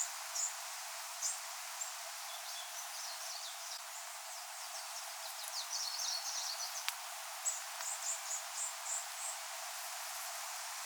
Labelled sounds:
Greenish Warbler (Phylloscopus trochiloides)